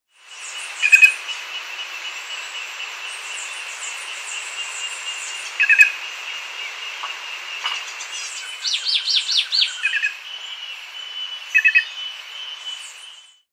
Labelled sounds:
Black-chested Jay (Cyanocorax affinis)
- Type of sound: call
- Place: Reserva Natural la Lucia, Vereda la Montaña, el Totumo, Ibagué, Tolima, Colombia
- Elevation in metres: 1300
- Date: 2017-06-05 08:53